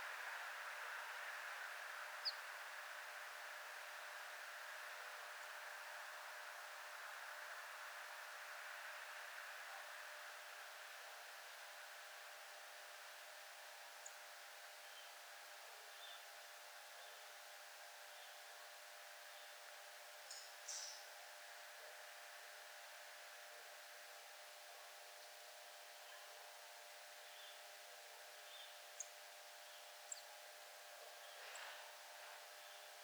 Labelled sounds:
Ortolan Bunting (Emberiza hortulana)